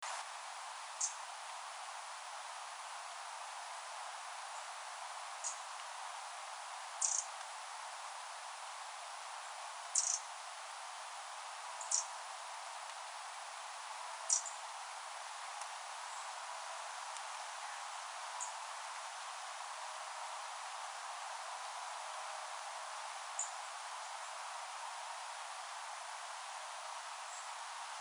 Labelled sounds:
Eurasian Wren (Troglodytes troglodytes)
- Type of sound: alarm call, call
- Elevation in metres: 500
- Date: 2016-10-25 11:30